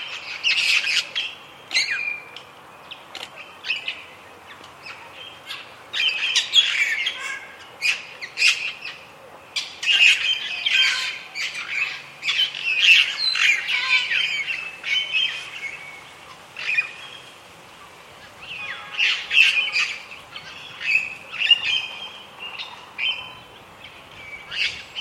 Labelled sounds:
Cape Parrot (Poicephalus robustus)
- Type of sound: call